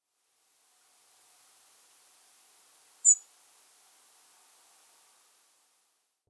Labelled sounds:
European Robin (Erithacus rubecula)
- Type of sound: flight call, nocturnal flight call
- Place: Arnhem, Arnhem, Gelderland, Netherlands
- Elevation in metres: 10
- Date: 2019-03-26 23:48